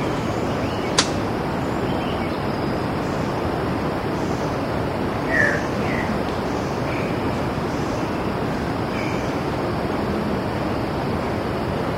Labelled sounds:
Andean Cock-of-the-rock (Rupicola peruvianus)
- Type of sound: calling at lek